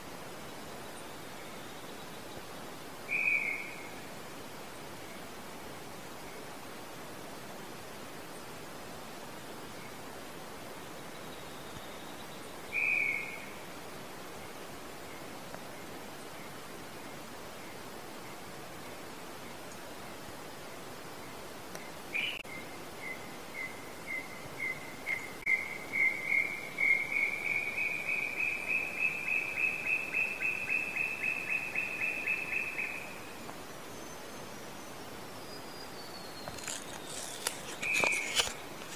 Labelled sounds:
Brown Tinamou (Crypturellus obsoletus)
- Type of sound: call